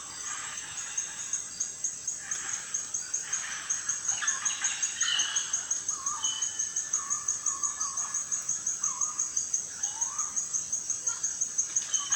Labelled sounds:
Southern Mealy Amazon (Amazona farinosa)
- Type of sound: song